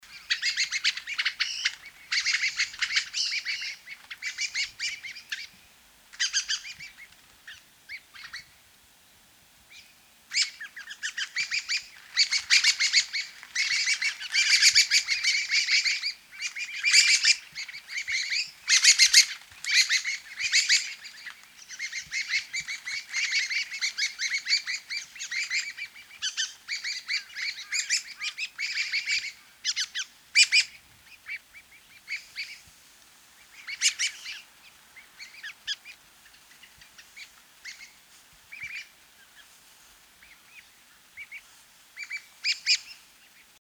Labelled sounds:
Red-throated Thrush (Turdus ruficollis)
- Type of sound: alarm call, call, flight call
- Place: Dong Lingshan (东灵山), Beijing, China
- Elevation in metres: 1400
- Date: 2021-03-18 15:30